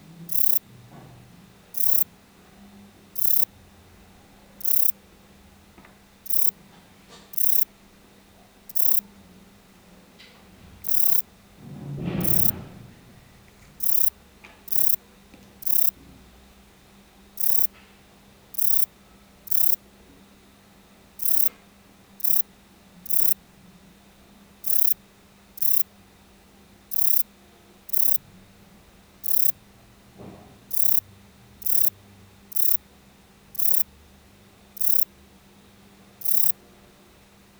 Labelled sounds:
Pterolepis pedata
- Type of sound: calling song